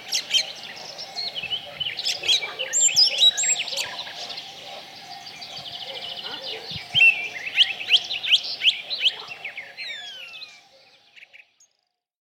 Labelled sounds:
Song Thrush (Turdus philomelos)
- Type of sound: song